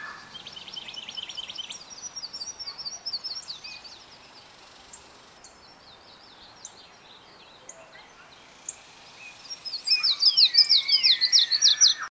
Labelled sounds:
Yellow-throated Warbler (Setophaga dominica)
- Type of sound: song